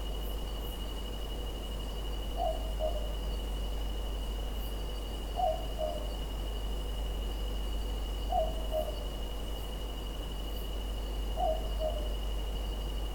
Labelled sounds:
Australian Boobook (Ninox boobook)
- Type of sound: call